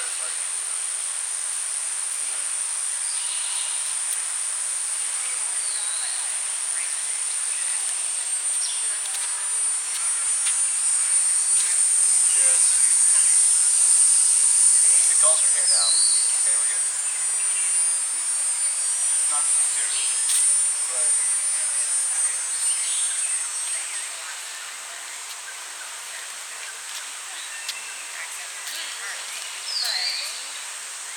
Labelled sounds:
Greenish Elaenia (Myiopagis viridicata)
- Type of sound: song